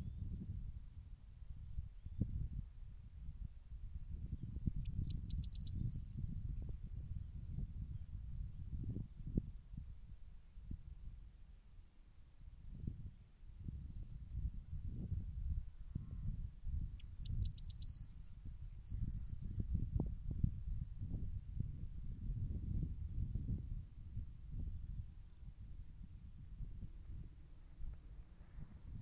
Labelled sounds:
Corn Bunting (Emberiza calandra)
- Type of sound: song